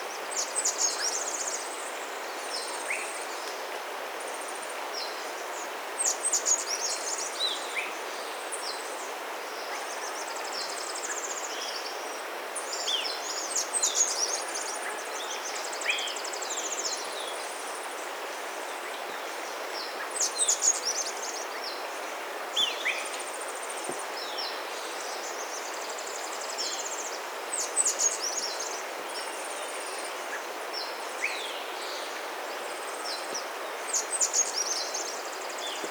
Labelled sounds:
Rusty Flowerpiercer (Diglossa sittoides)
- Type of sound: song
- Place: Ukuku Rural Lodge, Juntas, Ibague, Tolima, Colombia @ (4.5585, -75.3275), Colombia
- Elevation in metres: 1900
- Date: 2020-02-15 10:00